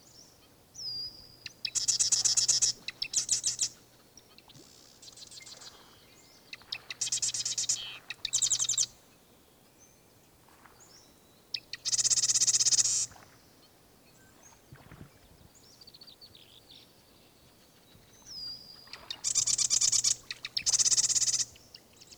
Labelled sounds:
Marsh Wren (Cistothorus palustris)
- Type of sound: song